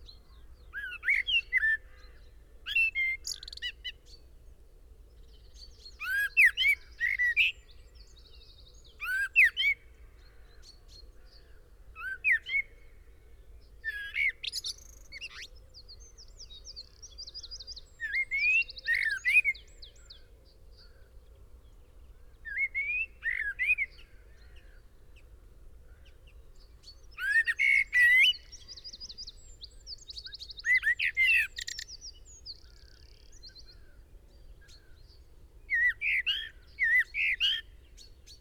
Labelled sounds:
Common Blackbird (Turdus merula)